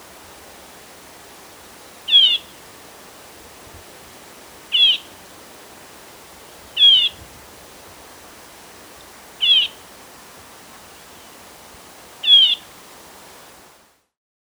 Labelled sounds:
Stripe-throated Yuhina (Yuhina gularis)
- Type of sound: call